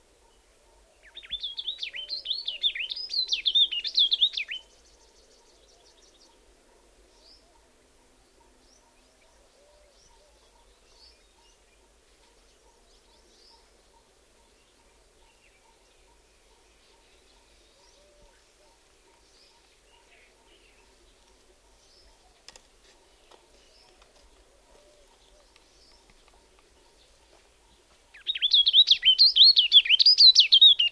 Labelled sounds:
Rufous-vented Grass Babbler (Laticilla burnesii)
- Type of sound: song
- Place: Corbett NP - Bharatpur - Shivpuri, India
- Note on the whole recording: A nice song. Posted by Bob Planqué, on behalf of Jean. Location not entirely clear